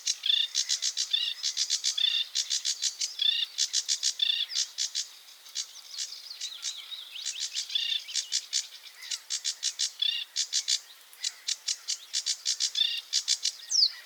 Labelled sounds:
Sedge Warbler (Acrocephalus schoenobaenus)